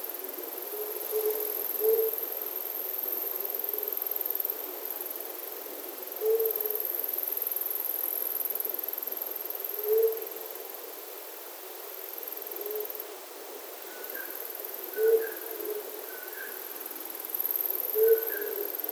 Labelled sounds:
Flammulated Owl (Psiloscops flammeolus)
- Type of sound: call